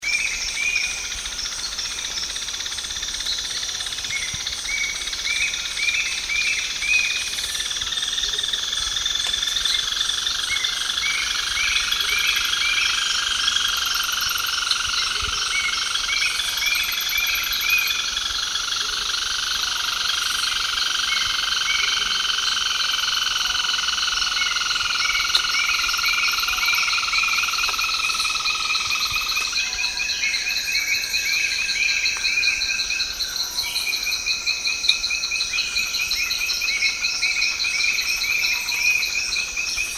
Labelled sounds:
Plain-brown Woodcreeper (Dendrocincla fuliginosa)
- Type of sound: song
- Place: Amazon Manu Lodge, Madre de Dios, Peru
- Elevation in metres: 260
- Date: 2011-09-30 5:28
- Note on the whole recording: Not seen well. Understory of terra firme with bamboo. Possibly a few notes missing off first bout